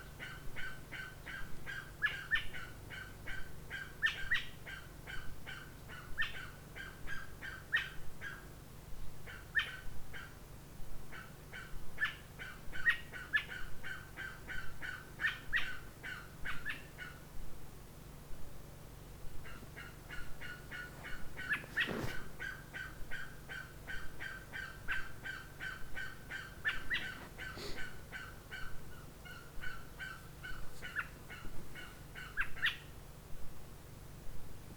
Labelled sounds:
Andean Guan (Penelope montagnii)